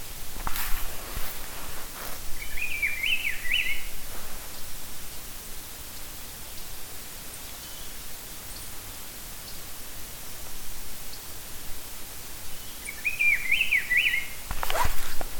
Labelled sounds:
Rufous-browed Peppershrike (Cyclarhis gujanensis)
- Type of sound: song
- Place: Provedencia Road, Costa Rica
- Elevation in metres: 3000
- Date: 2018-03-05 11:30
- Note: Assumed this sub species